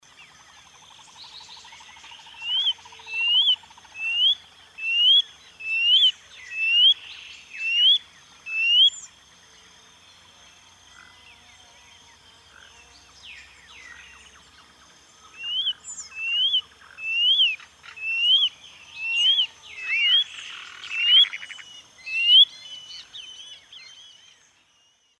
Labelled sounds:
White-bellied Seedeater (Sporophila leucoptera)
- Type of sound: song
- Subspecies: leucoptera
- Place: Aquidauana, MS. Road to Barra Mansa, Brazil
- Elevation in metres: 174
- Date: 2000-01-11 06:44
- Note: Road to Barra Mansa. Scattered clumps of bushes with short grass between. Song after playback by male